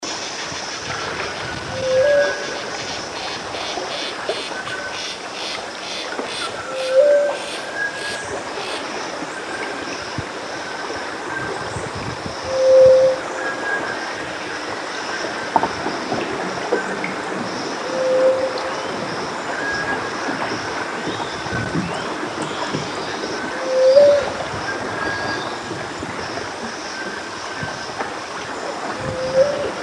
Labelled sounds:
Grey-fronted Dove (Leptotila rufaxilla)
- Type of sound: song
- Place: Rio Chandless, Parque Estadual Chandless, Manoel Urbano, Acre, Brazil
- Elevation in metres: 190
- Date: 2008-02-19 8:55
- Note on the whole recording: DCB 605-2